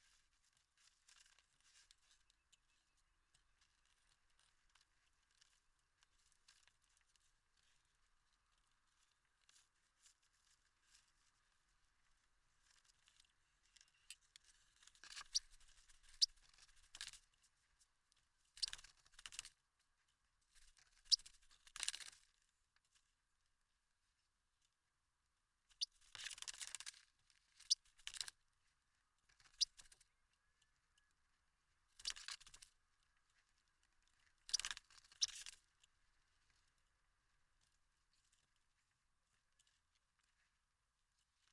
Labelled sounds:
Audubon's Warbler (Setophaga auduboni)
- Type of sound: call